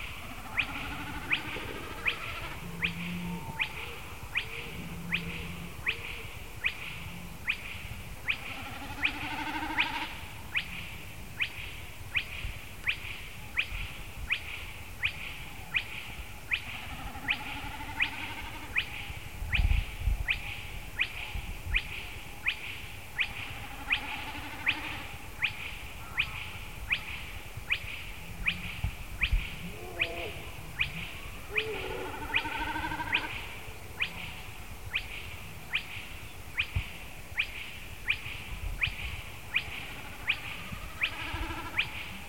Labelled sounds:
Spotted Crake (Porzana porzana)
- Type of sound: song